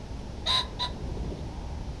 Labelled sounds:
Common Pheasant (Phasianus colchicus)
- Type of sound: song
- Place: Frankfurt am Main, Darmstadt, Hessen, Germany
- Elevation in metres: 200
- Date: 2020-03-25 06:30
- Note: three recordings, crows with subsequent flapping of wings